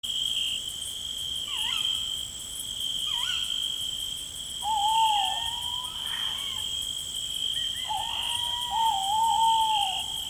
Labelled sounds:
Tawny Owl (Strix aluco)
- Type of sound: call, song
- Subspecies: willkonskii
- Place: Abchasia, Pizunda, Georgia
- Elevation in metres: 80
- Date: 2014-08-20 21:00